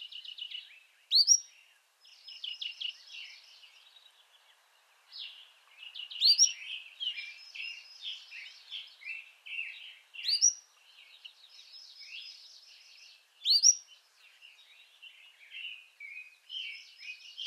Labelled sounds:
Cordilleran Flycatcher (Empidonax occidentalis)
- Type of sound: call